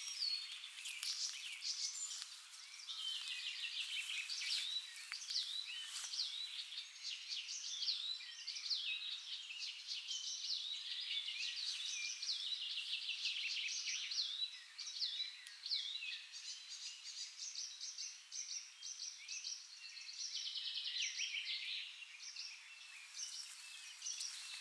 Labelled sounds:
Icterine Warbler (Hippolais icterina)
- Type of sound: song